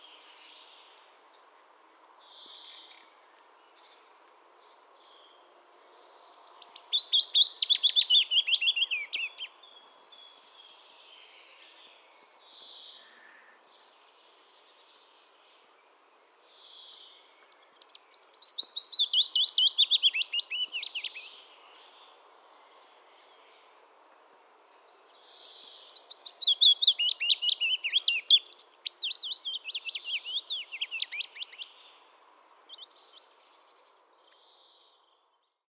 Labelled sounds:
Willow Warbler (Phylloscopus trochilus)
- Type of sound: song